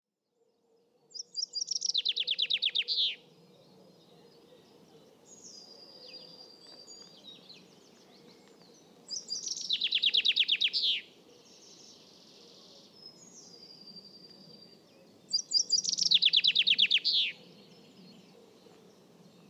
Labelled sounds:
Common Chaffinch (Fringilla coelebs)
- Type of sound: song
- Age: adult
- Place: Arrondissement de Châteaubriant-Ancenis (near Plessé), Loire-Atlantique, Pays de la Loire, France
- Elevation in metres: 40
- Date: 2024-04-10 11:37